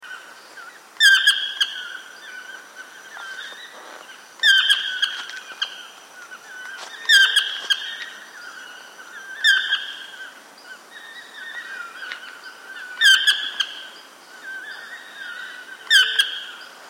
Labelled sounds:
Yellow-throated Toucan (Ramphastos ambiguus)
- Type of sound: song
- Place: Golfito, Puntarenas, Costa Rica
- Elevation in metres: 70
- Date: 2012-08-16 15:00